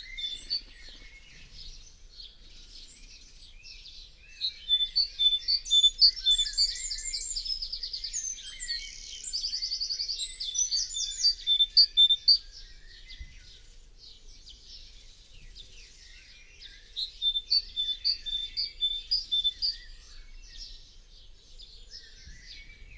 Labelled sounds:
Great Tit (Parus major)
- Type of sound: song